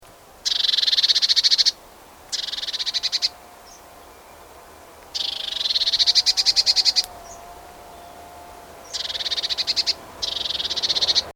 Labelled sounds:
Eurasian Blue Tit (Cyanistes caeruleus)
- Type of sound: alarm call
- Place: Tuusula, Ristikytö, Finland
- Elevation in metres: 50
- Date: 2011-06-16